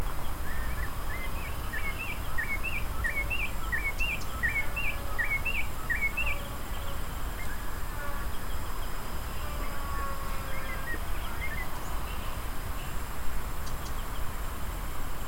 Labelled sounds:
White-browed Robin-Chat (Cossypha heuglini)
- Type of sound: call
- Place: Kitwe Tailings Dam, Kitwe, Copperbelt, Zambia
- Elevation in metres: 1200
- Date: 2013-10-30 17:00